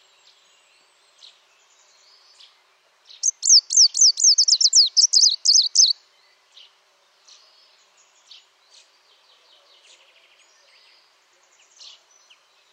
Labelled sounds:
Greenish Warbler (Phylloscopus trochiloides)